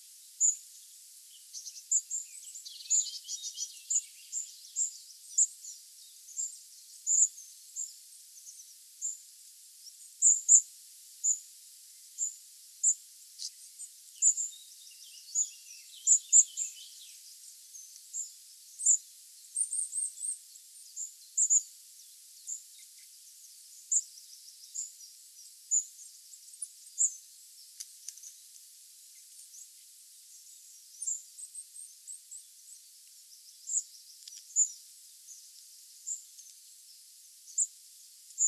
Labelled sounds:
Eurasian Wren (Troglodytes troglodytes)
- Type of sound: begging call